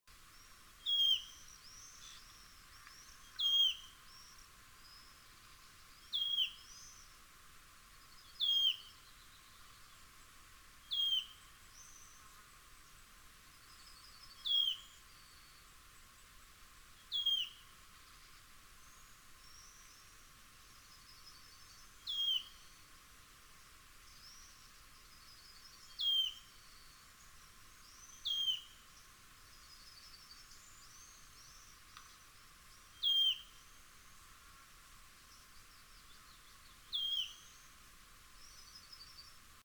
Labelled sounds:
Wood Warbler (Phylloscopus sibilatrix)
- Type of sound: alarm call
- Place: Källedalen, Fröstorp, Tibro, Västergötland, Sweden
- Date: 2005-07-12